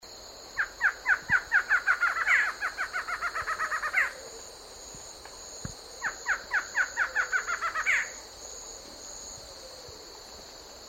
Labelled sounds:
Barred Antshrike (Thamnophilus doliatus)
- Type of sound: song
- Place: Emas National Park, Goias state, Brazil
- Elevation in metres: 900
- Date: 2009-05-02